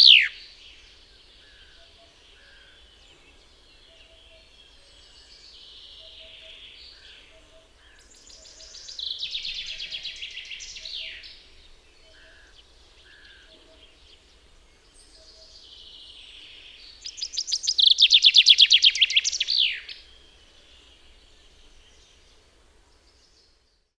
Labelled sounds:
Common Chaffinch (Fringilla coelebs)
- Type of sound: song